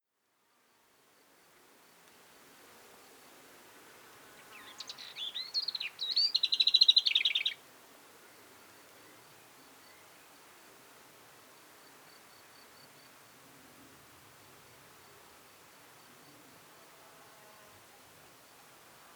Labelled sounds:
Lesser Whitethroat (Curruca curruca)
- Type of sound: song
- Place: Saint-Vallier-de-Thiey, Alpes-Maritimes, Provence-Alpes-Côte d'Azur, France
- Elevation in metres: 1200
- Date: 2015-05-09 17:00